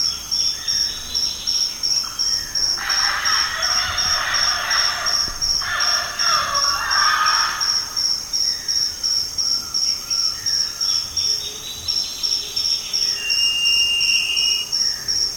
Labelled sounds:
Great Jacamar (Jacamerops aureus)